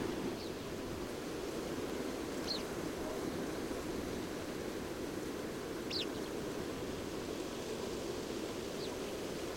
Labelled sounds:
Richard's Pipit (Anthus richardi)
- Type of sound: flight call
- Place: Mandø, Esbjerg Municipality, Region of Southern Denmark, Denmark
- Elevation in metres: 0
- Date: 2020-10-02 09:15